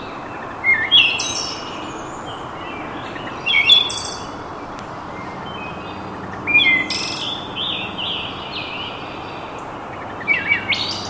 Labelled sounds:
Wood Thrush (Hylocichla mustelina)
- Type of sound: song
- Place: Sharp's Ridge Memorial Park, Knoxville, Tennessee, United States
- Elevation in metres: 400
- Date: 2014-05-01 08:00